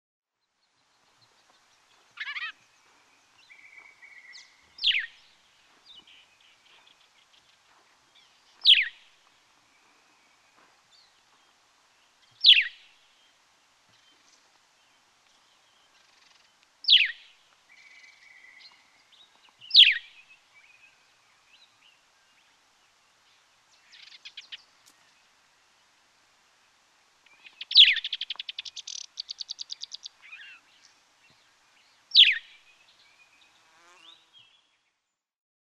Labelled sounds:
Great Sparrow (Passer motitensis)
- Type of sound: call, song
- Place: Namibgrens guest farm, Namibia
- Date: 2016-11-05 17:30